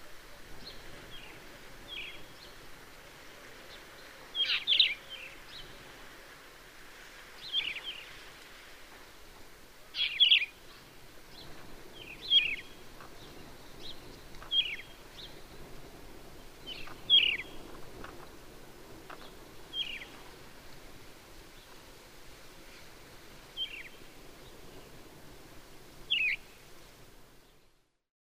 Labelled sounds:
Blackstart (Oenanthe melanura)
- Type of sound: song